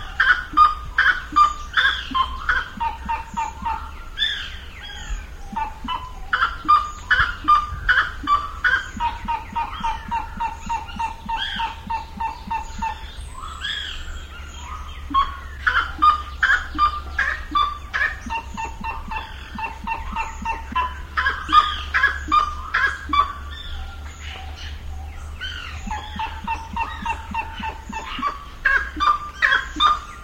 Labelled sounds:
Grey-cowled Wood Rail (Aramides cajaneus)
- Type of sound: song